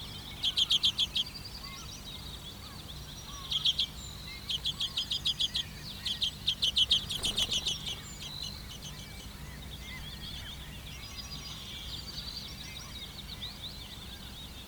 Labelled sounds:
Common Redpoll (Acanthis flammea)
- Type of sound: call